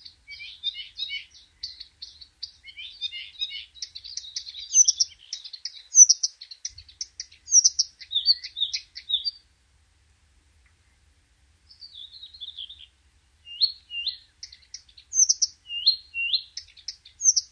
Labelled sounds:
Blyth's Reed Warbler (Acrocephalus dumetorum)
- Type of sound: song